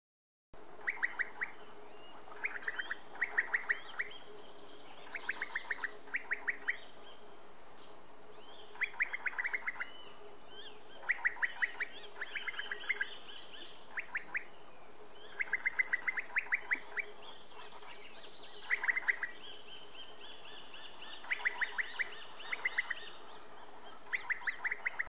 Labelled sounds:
Whiskered Wren (Pheugopedius mystacalis)
- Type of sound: call
- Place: Ronda, Dapa, Yumbo, Valle del Cauca, Colombia
- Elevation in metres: 1700
- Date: 2018-10-11 13:00
- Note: Habitat: brushy area in small forest Behavior: 2 individuals in the brush